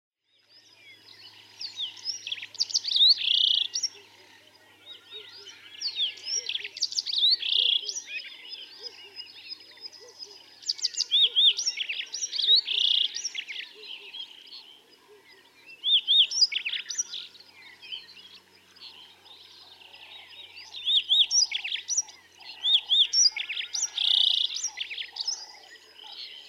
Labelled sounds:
Streaky-headed Seedeater (Crithagra gularis)
- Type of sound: song
- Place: South of Swellendam, Western Cape, South Africa
- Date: 2017-09-27 07:00